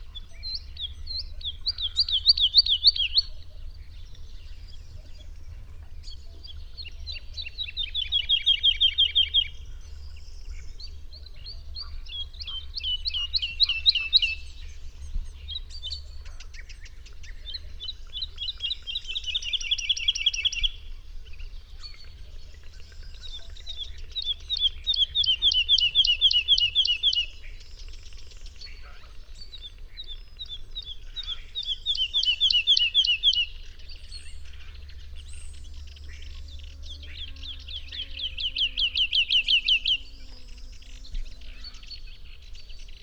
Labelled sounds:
Woodlark (Lullula arborea)
- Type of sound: song